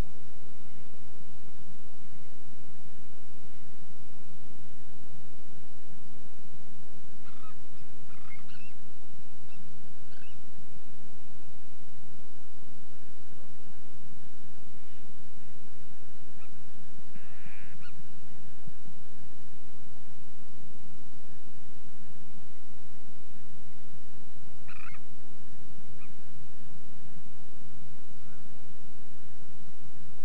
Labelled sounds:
Sandwich Tern (Thalasseus sandvicensis)